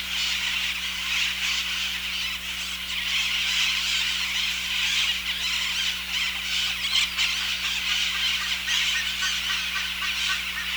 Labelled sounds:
Blue-crowned Parakeet (Thectocercus acuticaudatus)
- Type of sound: flight call